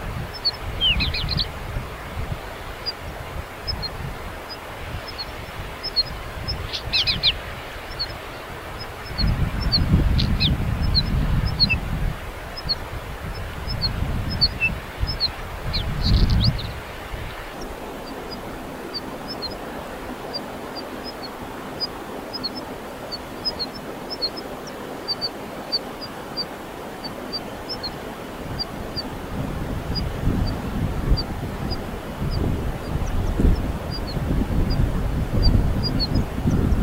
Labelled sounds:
Northern Wheatear (Oenanthe oenanthe)
- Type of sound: song